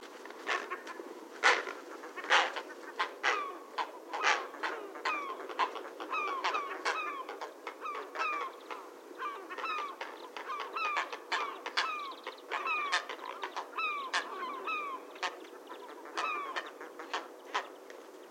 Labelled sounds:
Grey Heron (Ardea cinerea)
- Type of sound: call, song
- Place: Kveøya, Kvæfjord kommune, Troms, Norway
- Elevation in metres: 90
- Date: 2017-04-09 08:00
- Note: Breeding colony in spruce plantation, Zoom H5 Telinga stereo